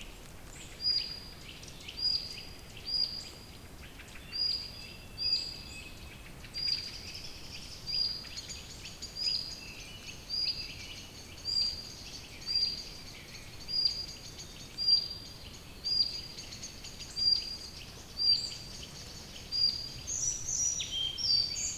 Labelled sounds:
Collared Flycatcher (Ficedula albicollis)
- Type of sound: song